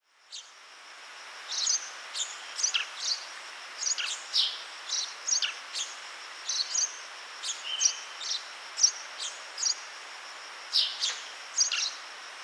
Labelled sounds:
Eurasian Tree Sparrow (Passer montanus)
- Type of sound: call
- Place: Sulawesi: Tangkoko lowlands, Indonesia
- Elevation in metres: 20
- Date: 2023-07-25 07:42